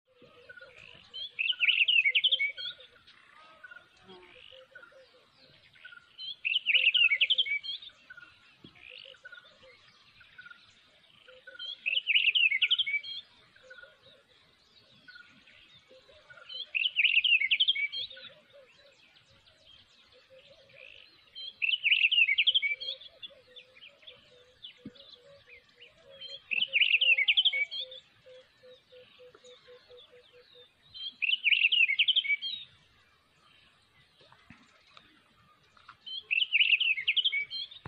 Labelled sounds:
Sombre Greenbul (Andropadus importunus)
- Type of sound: call, song
- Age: adult
- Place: Mandegee farm, oloitoktok, Kenya
- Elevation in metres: 1500
- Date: 2020-12-06 11:53
- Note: bird on top of a small tree giving an introductory call then a song